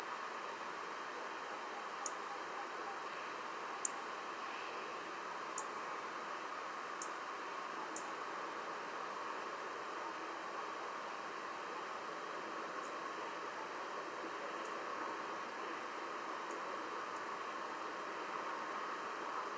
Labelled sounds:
Hawfinch (Coccothraustes coccothraustes)
- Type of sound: nocturnal flight call
- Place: Plaça Vila VNG - Catalunya, Spain
- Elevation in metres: 20
- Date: 2021-04-06 05:05